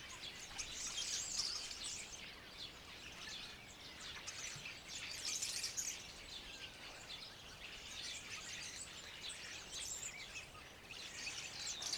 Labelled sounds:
Common Starling (Sturnus vulgaris)
- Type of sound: call